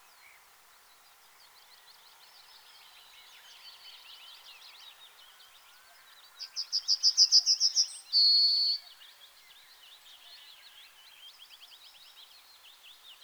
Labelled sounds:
Yellowhammer (Emberiza citrinella)
- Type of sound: song